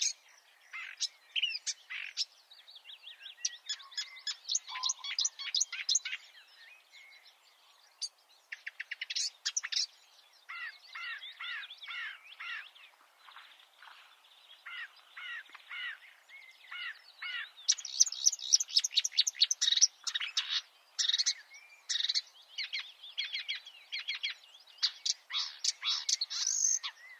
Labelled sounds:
Marsh Warbler (Acrocephalus palustris)
- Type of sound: song